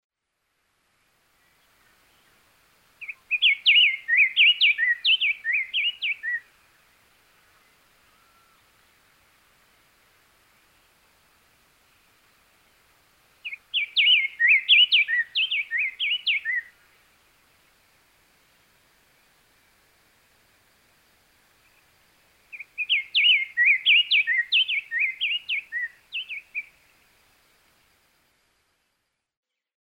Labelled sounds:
Diademed Tanager (Stephanophorus diadematus)
- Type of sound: song
- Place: Estancia El Potrero (alrededores Puerto Unzue), Gualeguaychu, Entre Rios, Argentina
- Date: 2001-11-21